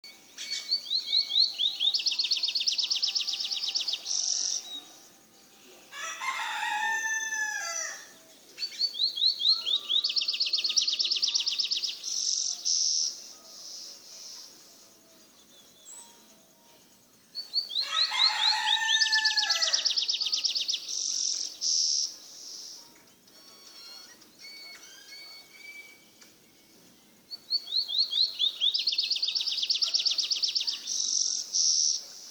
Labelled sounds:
Morelet's Seedeater (Sporophila morelleti)
- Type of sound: song
- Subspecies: morelleti
- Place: Col. Santa Monica, San Pedro Sula, Cortés, Honduras
- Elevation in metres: 80
- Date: 2014-08-03 05:30